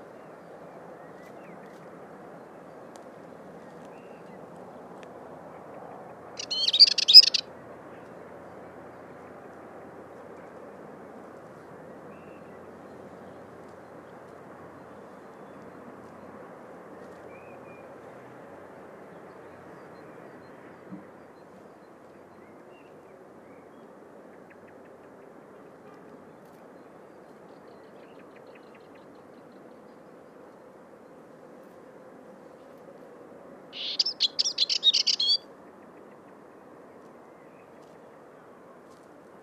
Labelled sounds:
Dartford Warbler (Curruca undata)
- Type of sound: song